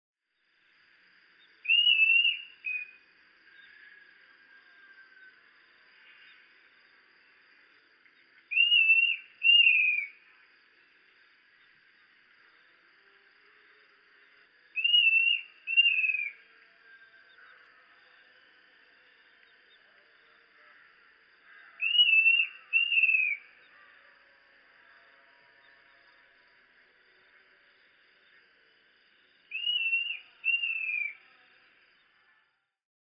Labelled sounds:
Montane Nightjar (Caprimulgus poliocephalus)
- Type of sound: song
- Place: Lake Bishoftu, Ethiopia
- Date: 2015-12-19 5:30